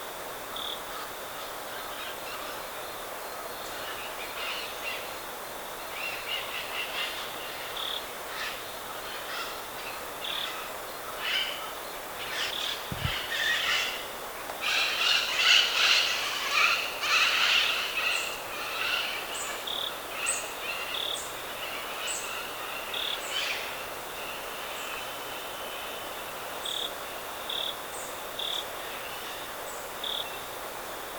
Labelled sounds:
White-capped Parrot (Pionus seniloides)
- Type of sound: flight call
- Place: Bremen-Cuchillas, Vereda Cruces, Filandia, Quindío, Colombia
- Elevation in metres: 1890
- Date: 2008-02-07 08:30
- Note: A flock flying over the canopy. ID accurancy: 100%. Habitat: Canopy of low montane forest. Code: OHM023B_0907 Pionus seniloides. Equipment: Marantz PMD 222 with Sennheiser ME 66, TDK 60 SA-II